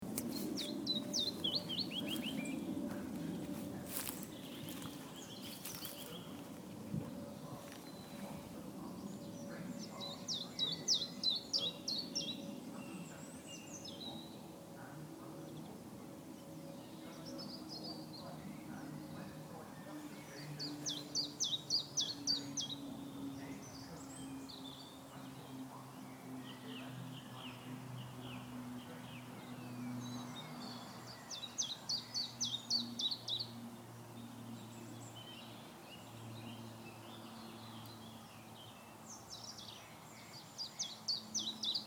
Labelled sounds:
Common Chiffchaff (Phylloscopus collybita)
- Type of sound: song, mixed singer
- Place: Bookham Common, Surrey, United Kingdom
- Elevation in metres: 40
- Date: 2013-04-22 11:30